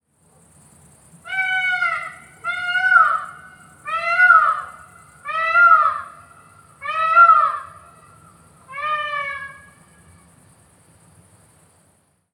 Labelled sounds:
Indian Peafowl (Pavo cristatus)
- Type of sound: song
- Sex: male
- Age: adult
- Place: Acquapendente, Province of Viterbo, Lazio, Italy
- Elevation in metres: 400
- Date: 2023-06-27 22:00
- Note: Semi-domestic bird